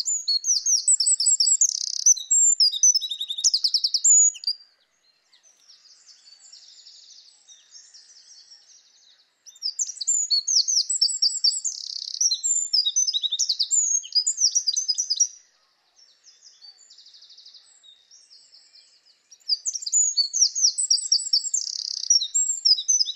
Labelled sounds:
Eurasian Wren (Troglodytes troglodytes)
- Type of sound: song